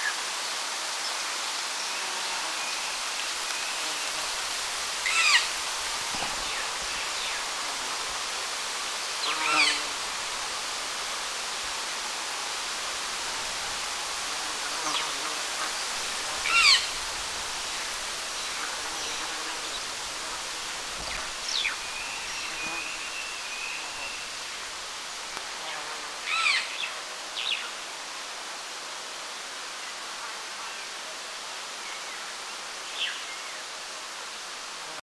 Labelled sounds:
Meves's Starling (Lamprotornis mevesii)
- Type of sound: call